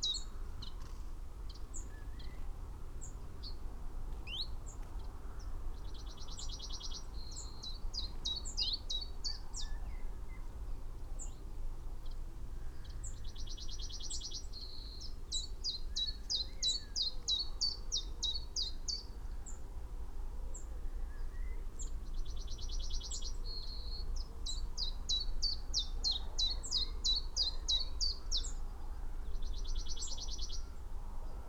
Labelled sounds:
Common Chiffchaff (Phylloscopus collybita)